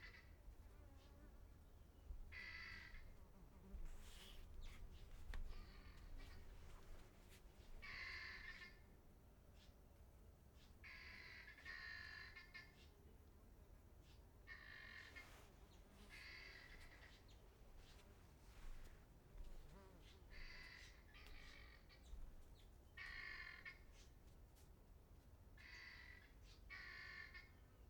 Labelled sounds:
Helmeted Guineafowl (Numida meleagris)
- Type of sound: alarm call